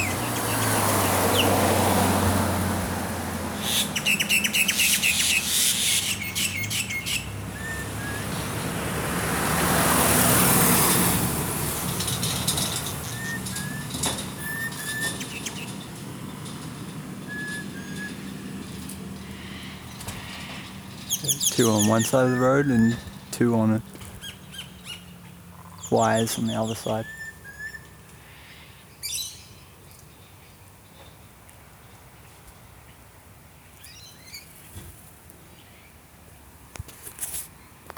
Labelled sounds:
Common Myna (Acridotheres tristis)
- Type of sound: call